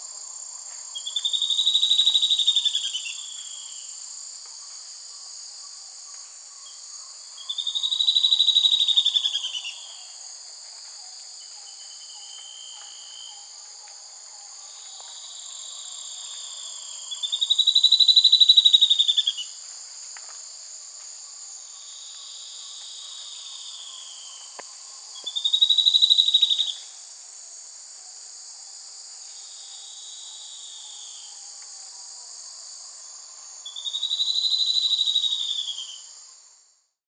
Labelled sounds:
Spot-winged Antbird (Myrmelastes leucostigma)
- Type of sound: song
- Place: Parque Nacional Yasuní, Orellana, Ecuador
- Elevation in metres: 240
- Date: 2019-06-08 08:00